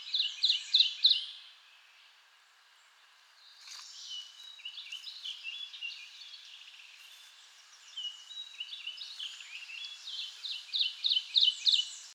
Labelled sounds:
Kentucky Warbler (Geothlypis formosa)
- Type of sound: song